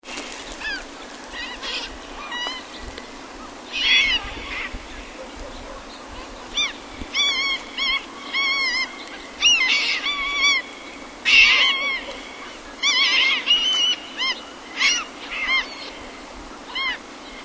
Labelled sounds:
Short-billed Gull (Larus brachyrhynchus)
- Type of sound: call
- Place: Witty's Lagoon, Metchosin, British Columbia, Canada
- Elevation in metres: 10
- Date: 2011-04-08 13:00